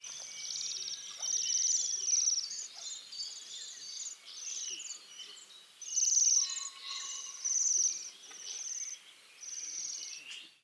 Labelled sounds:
Bohemian Waxwing (Bombycilla garrulus)
- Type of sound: call
- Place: Poleski NP, Gmina Urszulin, Włodawa County, Lublin Voivodeship, Poland
- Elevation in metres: 170
- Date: 2023-04-18 08:30
- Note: flock on mistletoe